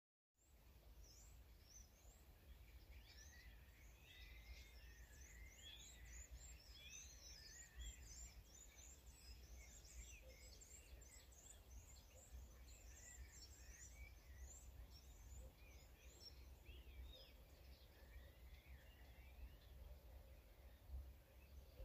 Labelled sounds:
Common Starling (Sturnus vulgaris)
- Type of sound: call, song, group song
- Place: San Giovanni in Fiore, Provincia di Cosenza, Calabria, Italy
- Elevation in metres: 1200
- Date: 2019-12-17 15:30